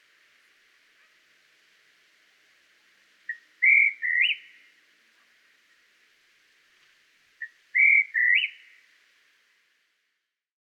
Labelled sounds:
Dusky Nightjar (Antrostomus saturatus)
- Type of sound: song